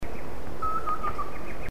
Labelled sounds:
Hjelmsvartspett (Dryocopus galeatus)
- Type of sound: contact
- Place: Mbaracayú, Canindeyu, Paraguay
- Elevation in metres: 200
- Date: 1996-04-18 6:00
- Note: after pb, although also heard in natural conditions